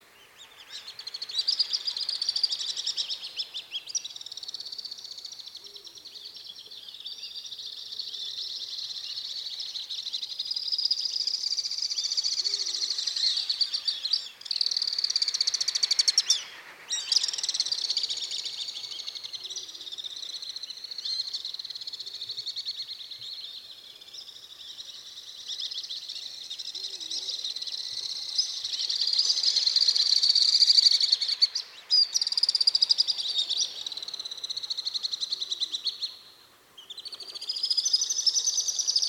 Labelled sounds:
Alpine Swift (Tachymarptis melba)
- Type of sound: flight call
- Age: adult
- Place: Valle del Guadiato (near Obejo), Córdoba, Andalucía, Spain
- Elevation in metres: 400
- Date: 2022-10-05
- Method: in the hand
- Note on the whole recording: en este gran peñón que destaca en un mosaico de olivar de sierra y monte mediterráneo anida todos los años una colonia de unas 30 parejas de vencejo real cuyas evoluciones se pueden observar al anochecer